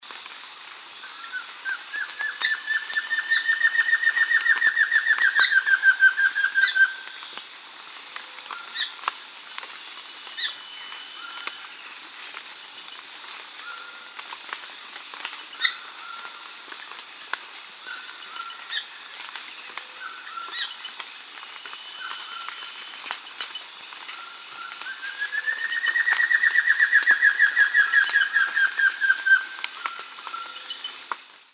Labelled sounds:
Buff-throated Woodcreeper (Xiphorhynchus guttatus)
- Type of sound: song
- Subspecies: guttatoides
- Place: Reserva Extrativista Alto Juruá. Caipora, Brazil
- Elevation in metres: 230
- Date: 1999-09-20 05:50